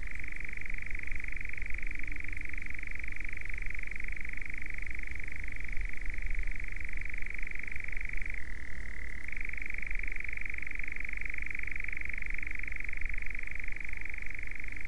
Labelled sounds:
European Nightjar (Caprimulgus europaeus)
- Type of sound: song